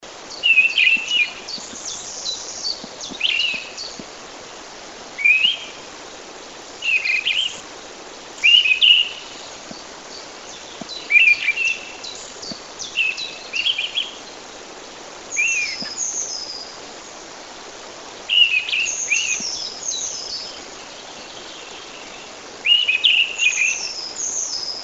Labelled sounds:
Mistle Thrush (Turdus viscivorus)
- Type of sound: song
- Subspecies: viscivorus
- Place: Domaine du Rey, Lignairolles, France
- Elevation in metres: 225
- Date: 2008-05-20